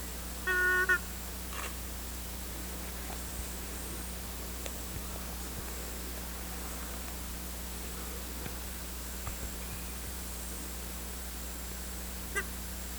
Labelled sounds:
Sharp-tailed Ibis (Cercibis oxycerca)
- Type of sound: alarm call
- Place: Finca La Bretaña, Vereda Guaracuara, San Luis de Palenque, Casanare, Colombia
- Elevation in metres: 190
- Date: 2012-07-06 07:30
- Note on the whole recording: Sabana, un individuo en el suelo.Reference:OHMJPLAB2220